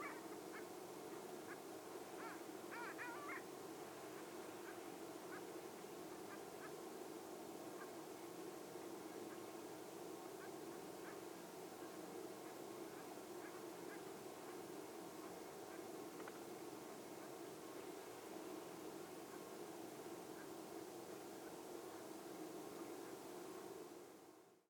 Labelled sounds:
Long-tailed Duck (Clangula hyemalis)
- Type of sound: nocturnal flight call